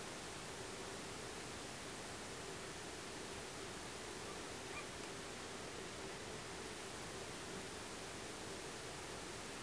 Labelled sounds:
Tawny Owl (Strix aluco)
- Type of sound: call
- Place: Presly, Cher, Centre-Val de Loire, France
- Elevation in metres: 200
- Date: 2020-10-31 03:30
- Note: Hello, Some ideas ?